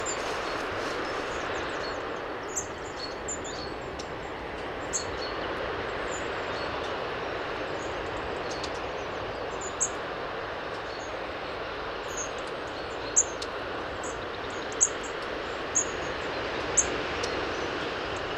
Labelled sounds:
Long-tailed Tit (Aegithalos caudatus)
- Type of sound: call
- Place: Ireland (near Ballymoney), Wexford, County Wexford, Ireland
- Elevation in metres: 10
- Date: 2022-01-24 08:30
- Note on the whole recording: Calls from a roving flock of long-tailed tits, with the sound of waves lapping along a sandy shoreline in the background. This flock followed a treeline, comprised primarily of sallow along a small stream which in turn followed the boundary of an improved agricultural grassland field, before exiting into the Irish Sea